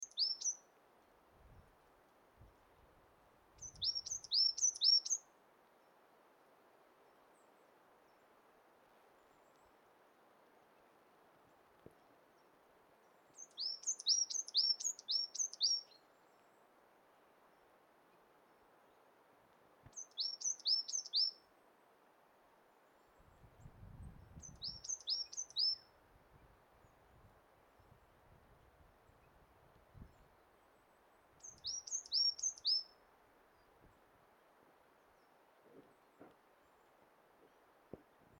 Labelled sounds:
Coal Tit (Periparus ater)
- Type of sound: song
- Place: Sierra de Béjar (near Candelario), Salamanca, Castilla y León, Spain
- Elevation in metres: 1300
- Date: 2022-02-03 12:00